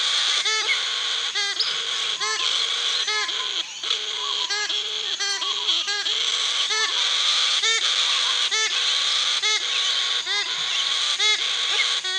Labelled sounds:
Galah (Eolophus roseicapilla)